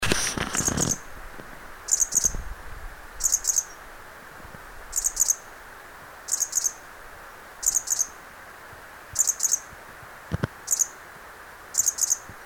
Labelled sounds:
Lesser Violetear (Colibri cyanotus)
- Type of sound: call
- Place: Páramo de Mamapacha (laguna Montejo), Miraflores, Boyacá, Colombia
- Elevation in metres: 2676
- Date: 2015-10-12 15:42